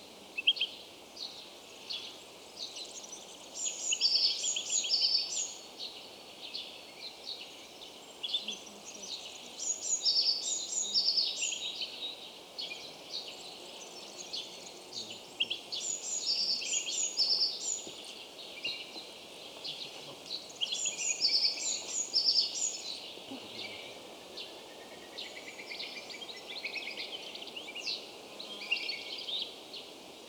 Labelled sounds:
Booted Eagle (Hieraaetus pennatus)